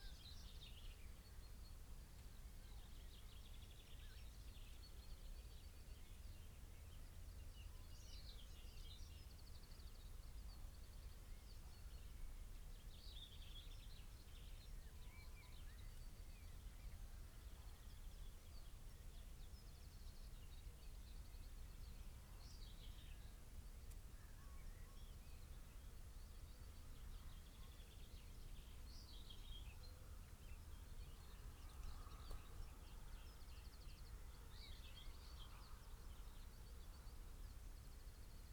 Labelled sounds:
Common Whitethroat (Curruca communis)
- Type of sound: song